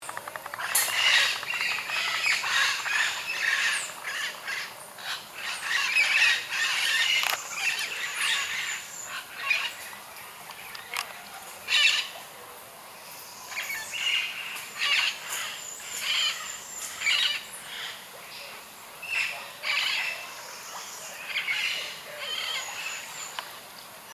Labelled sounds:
Yellow-billed Amazon (Amazona collaria)
- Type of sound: call, flight call
- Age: adult
- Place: Drapers, Portland Parish, Jamaica
- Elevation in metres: 130
- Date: 2022-12-19 16:00
- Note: Multiple individuals flying by about 50m away. Some sort of human generated noise in the background